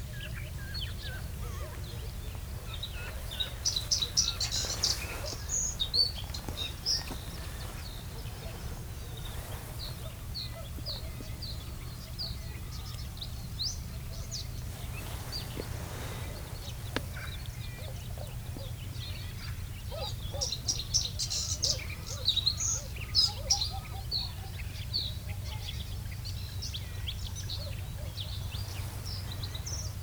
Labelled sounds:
Bluethroat (Luscinia svecica)
- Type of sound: song